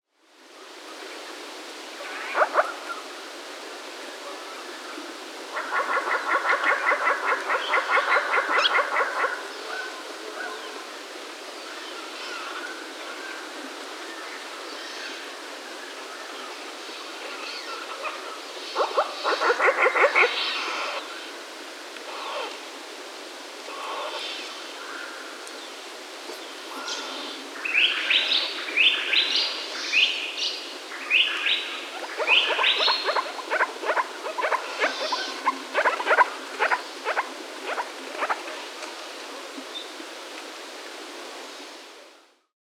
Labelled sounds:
Grey-crowned Babbler (Pomatostomus temporalis)
- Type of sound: call
- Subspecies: temporalis
- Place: The Pilliga, New South Wales, Australia
- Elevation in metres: 320
- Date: 2020-06-28 16:30